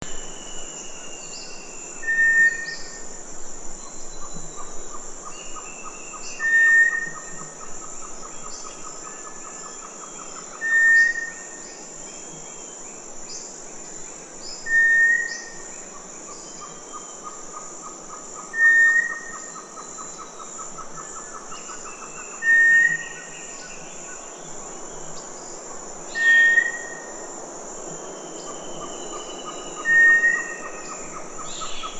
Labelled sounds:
Cinereous Tinamou (Crypturellus cinereus)
- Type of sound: song
- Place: Ramal Seringal Cachoeira, Xapuri, Acre, Brazil
- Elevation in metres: 260
- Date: 2013-06-22 08:30